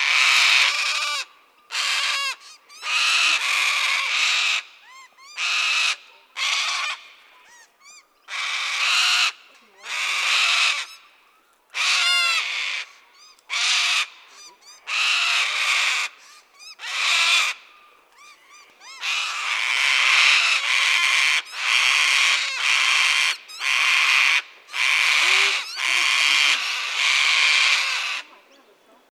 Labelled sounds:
Little Corella (Cacatua sanguinea)
- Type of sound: call